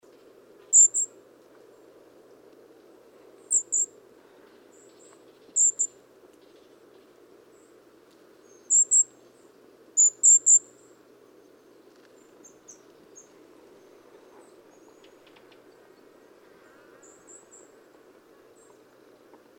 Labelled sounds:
Common Firecrest (Regulus ignicapilla)
- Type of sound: call
- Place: Cornudella de Montsant, Priorat, Catalunya, Spain
- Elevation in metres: 850
- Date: 2019-08-21 09:00